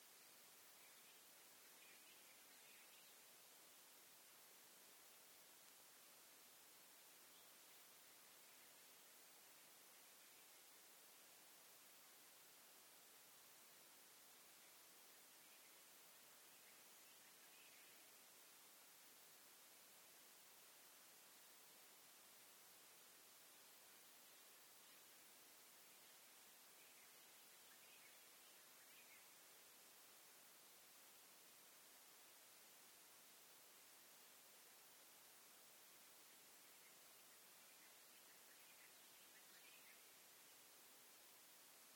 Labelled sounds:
White-browed Robin-Chat (Cossypha heuglini)
- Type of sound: song
- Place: Enashipai, Karagita, Nakuru County, Kenya
- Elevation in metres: 1900
- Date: 2015-10-13 16:30